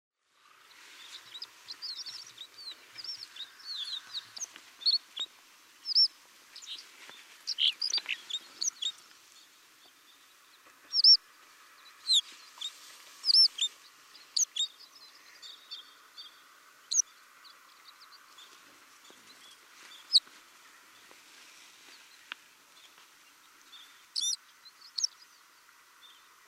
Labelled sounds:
White-rumped Snowfinch (Onychostruthus taczanowskii)
- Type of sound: call, song
- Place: Er La pass, Qinghai, China
- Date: 2019-07-11 08:30